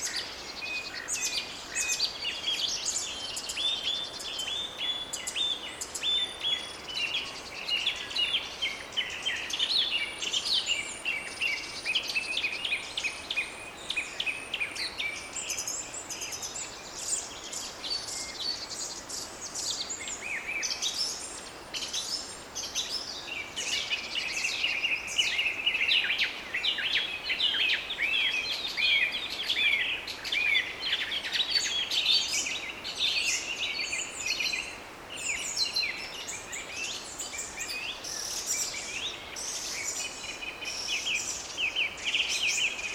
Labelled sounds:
Song Thrush (Turdus philomelos)
- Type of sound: song